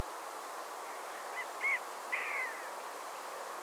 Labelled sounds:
Common Gull (Larus canus)
- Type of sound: flight call
- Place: Maarn, Utrechtse Heuvelrug, Utrecht, Netherlands
- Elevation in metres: 10
- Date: 2019-04-16 23:00